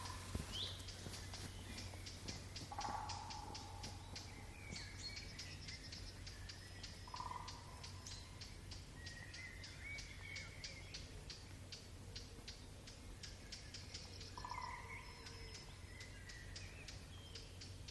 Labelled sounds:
Eurasian Blackcap (Sylvia atricapilla)
- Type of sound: alarm call
- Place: Region Hannover (near Uetze), Niedersachsen, Germany
- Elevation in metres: 60
- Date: 2021-05-23 15:30